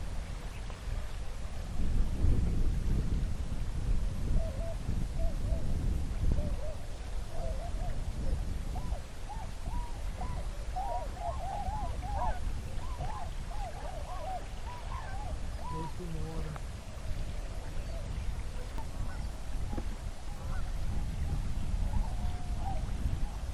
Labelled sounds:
Tundra Swan (Cygnus columbianus)
- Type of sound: call